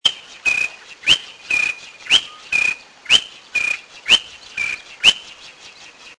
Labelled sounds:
Greater Honeyguide (Indicator indicator)
- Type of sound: song
- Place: Kageyo, near Akagera National Park, E. Rwanda, Rwanda
- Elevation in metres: 1360
- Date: 2010-05-09 12:00
- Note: Typical territorial song